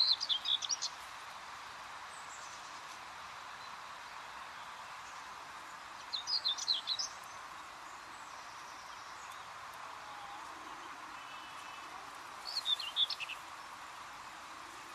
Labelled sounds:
Common Whitethroat (Curruca communis)